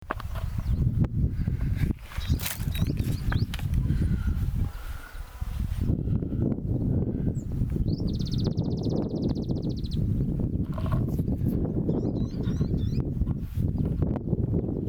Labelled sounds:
Dusky Sunbird (Cinnyris fuscus)
- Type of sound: call
- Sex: male
- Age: adult
- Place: Leeuberg Wes, Ferreira, Free State, South Africa
- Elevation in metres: 1500
- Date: 2021-08-08 09:00